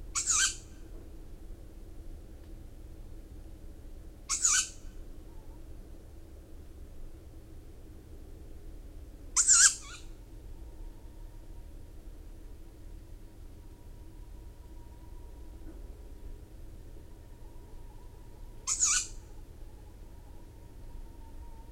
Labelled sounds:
Tawny Owl (Strix aluco)
- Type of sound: begging call